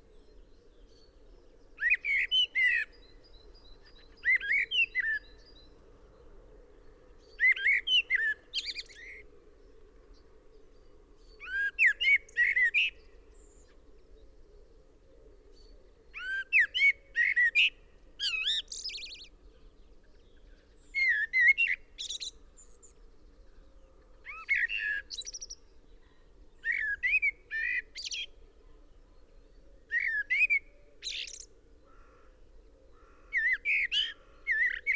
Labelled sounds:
Common Blackbird (Turdus merula)
- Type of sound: song